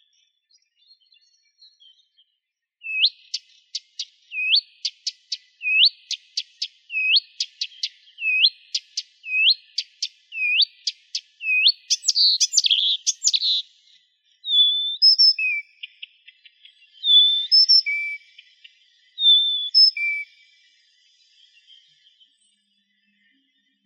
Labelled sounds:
Blyth's Reed Warbler (Acrocephalus dumetorum)
- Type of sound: song